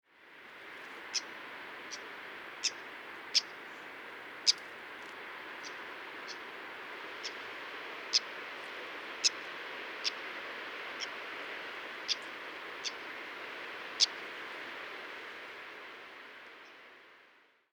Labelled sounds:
Marmora's Warbler (Curruca sarda)
- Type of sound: alarm call
- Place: Georges de la Restonica, Corsica, France
- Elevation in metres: 850
- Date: 2018-04-12 09:19